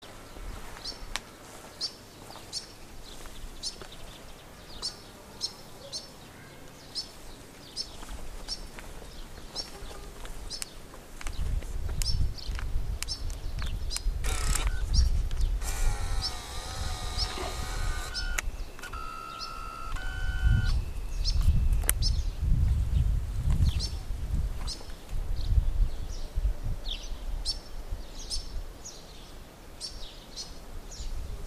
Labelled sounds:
Atlas Pied Flycatcher (Ficedula speculigera)
- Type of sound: call
- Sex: male
- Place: Linosa, Italy
- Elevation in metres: 40
- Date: 2016-05-18 10:00
- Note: Series of 'veet' calls from a 2cy male. ID confirmed by Magnus Robb. Only a handful of records for Italy, but certainly overlooked to some extent, and possibly regular at this location